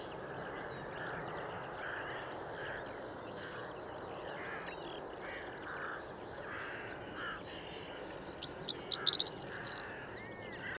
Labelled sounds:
Corn Bunting (Emberiza calandra)
- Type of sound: song